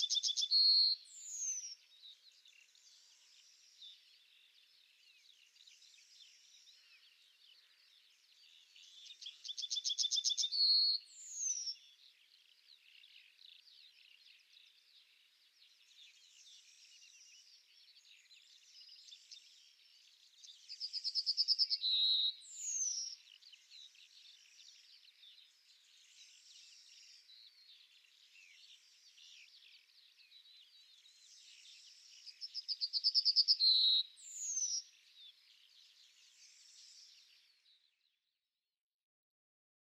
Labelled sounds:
Yellowhammer (Emberiza citrinella)
- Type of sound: song